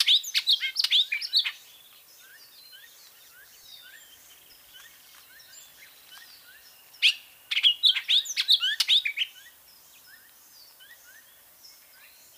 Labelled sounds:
Hooded Oriole (Icterus cucullatus)